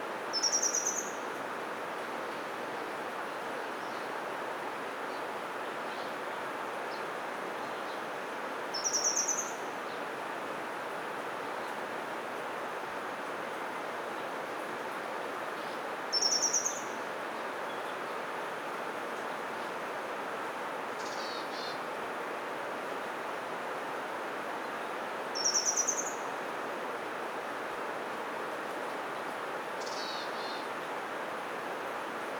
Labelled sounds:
White-bellied Erpornis (Erpornis zantholeuca)
- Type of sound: song